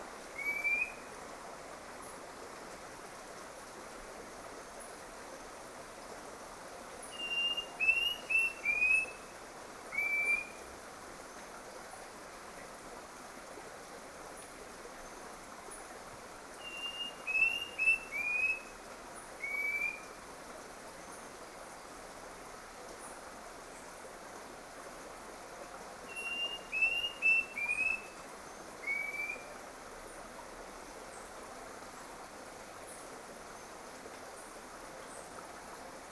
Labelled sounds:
Flutist Wren (Microcerculus ustulatus)
- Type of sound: song
- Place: KM748, Troncal 10, Sierra de Lema, Bolívar, Venezuela
- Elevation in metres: 1400
- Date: 2013-02-08 07:15
- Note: Distance to mic. 5m. Singing from low vegetation (within 0.2m of ground) by stream